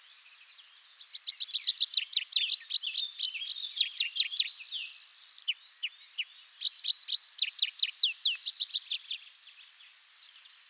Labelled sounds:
Tree Pipit (Anthus trivialis)
- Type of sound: song
- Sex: male
- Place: Plélan-le-Grand, Ille-et-Vilaine, Bretagne, France
- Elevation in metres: 120
- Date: 2021-04-30 10:29